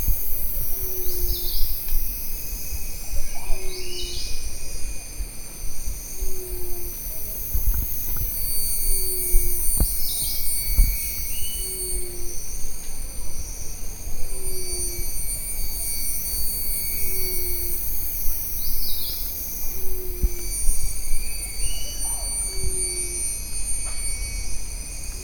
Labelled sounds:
Ruddy Quail-Dove (Geotrygon montana)
- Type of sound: song